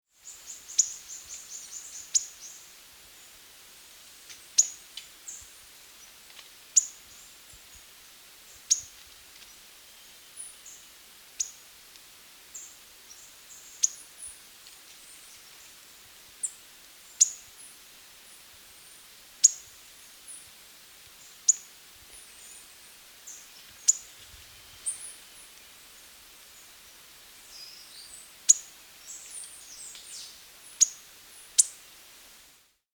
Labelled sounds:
Grey-hooded Bush Tanager (Cnemoscopus rubrirostris)
- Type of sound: call
- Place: R.N. Rio Blanco, Caldas, Colombia
- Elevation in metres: 2600
- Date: 2009-12-29 12:30